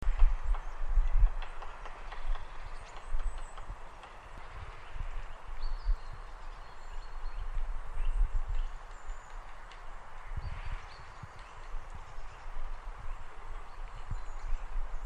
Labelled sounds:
Black Woodpecker (Dryocopus martius)
- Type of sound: drumming
- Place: Königstuhl Heidelberg, Germany
- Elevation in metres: 450
- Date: 2016-12-11 12:00